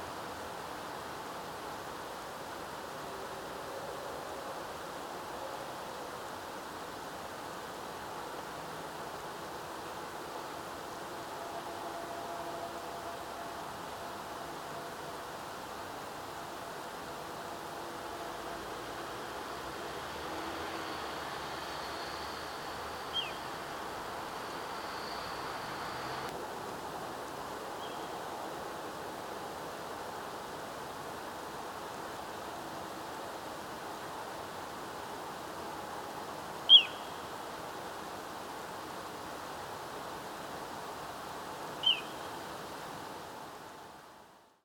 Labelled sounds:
Little Ringed Plover (Charadrius dubius)